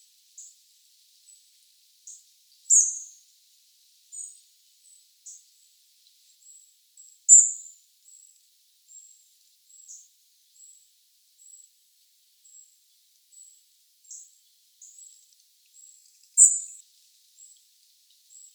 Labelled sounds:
European Robin (Erithacus rubecula)
- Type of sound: call